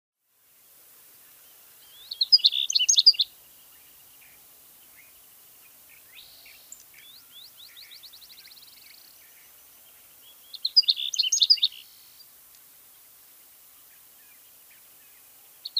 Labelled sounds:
Bell's Sparrow (Artemisiospiza belli)
- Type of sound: call, song
- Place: Otay Mountain, near Dulzura, San Diego County, California, United States
- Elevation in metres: 1000
- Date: 2020-04-03 07:27
- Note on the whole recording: faint calling from second bird